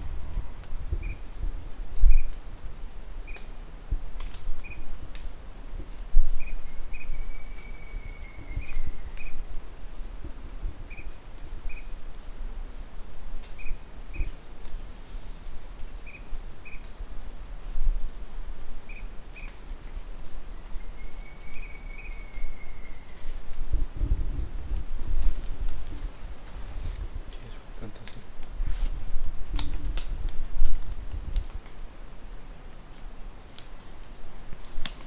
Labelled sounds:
Cocoa Woodcreeper (Xiphorhynchus susurrans)
- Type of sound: song